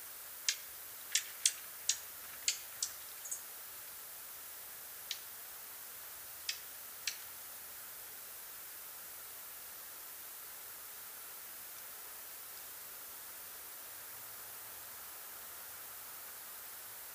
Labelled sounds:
Dark-eyed Junco (Junco hyemalis)
- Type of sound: call